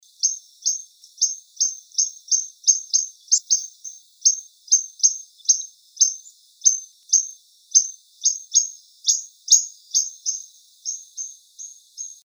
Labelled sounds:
Fork-tailed Sunbird (Aethopyga christinae)
- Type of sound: call
- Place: Shenzhen, Guangdong, China
- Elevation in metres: 130
- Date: 2019-12-21 08:30